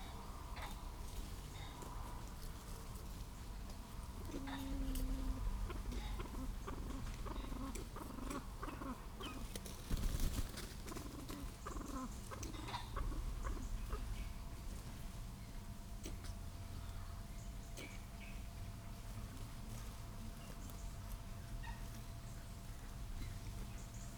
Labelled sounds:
Common Pheasant (Phasianus colchicus)